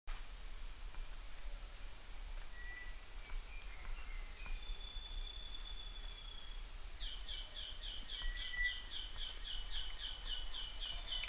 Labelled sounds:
Rwenzori Batis (Batis diops)
- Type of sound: call
- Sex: female, male
- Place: Volcanoes National Park (near Ngiko), Musanze, North-Kivu, Rwanda
- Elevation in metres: 2900
- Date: 2013-11-10 09:31
- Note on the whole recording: Some high-pass filtering used. Female calls in foreground (reminiscent of Eurasian Magpie, Pica pica), male calls more in background (repeated hee-...)